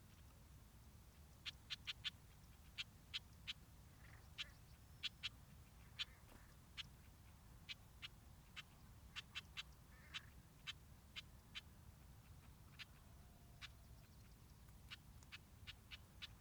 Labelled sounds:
Booted Warbler (Iduna caligata)
- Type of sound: alarm call